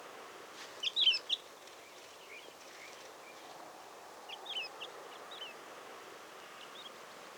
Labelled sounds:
Woodlark (Lullula arborea)
- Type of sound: call, flight call
- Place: La Chaux-du-Dombief, Jura, Bourgogne-Franche-Comté, France
- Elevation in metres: 1000
- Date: 2021-04-17 07:30